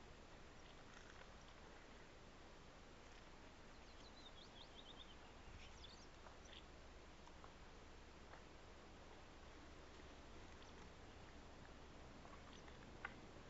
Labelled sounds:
White Wagtail (Motacilla alba)
- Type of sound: song